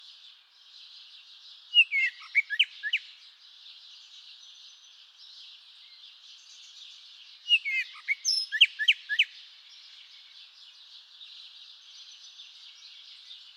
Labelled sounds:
Blue Mockingbird (Melanotis caerulescens)
- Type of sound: song
- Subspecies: caerulescens
- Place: Lomas de Bezares Miguel Hidalgo, Ciudad de México, Mexico
- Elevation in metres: 2500
- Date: 2021-02-27 06:30